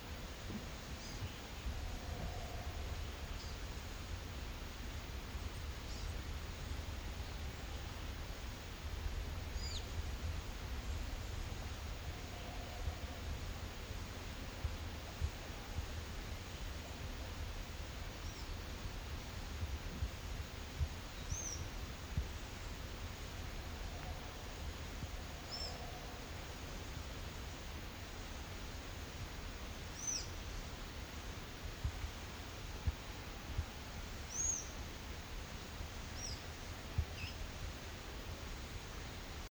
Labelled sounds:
Yellow-winged Tanager (Thraupis abbas)
- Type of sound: call
- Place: Rio Bravo Research Area, Orange Walk Dist., Belize
- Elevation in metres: 100
- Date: 1994-02-16
- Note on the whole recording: Natural calls from pair